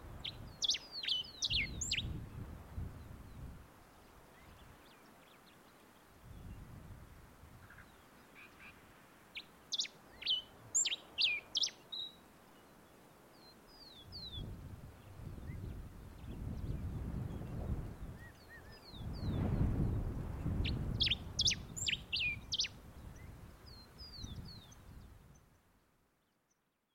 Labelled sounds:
Diuca Finch (Diuca diuca)
- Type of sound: song
- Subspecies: diuca
- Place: Peninsula Valdes, Chubut, Argentina
- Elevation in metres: 30
- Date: 2017-11-07 11:30
- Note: Next to the Punta del Norde